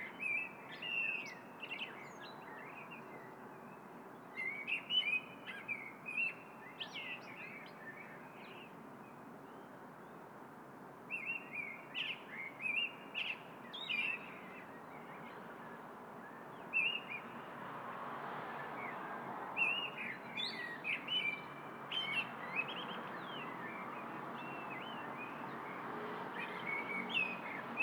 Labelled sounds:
Common Blackbird (Turdus merula)
- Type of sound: song